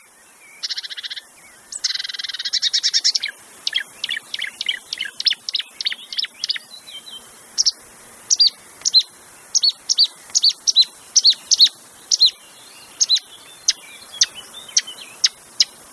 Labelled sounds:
Marsh Warbler (Acrocephalus palustris)
- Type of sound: song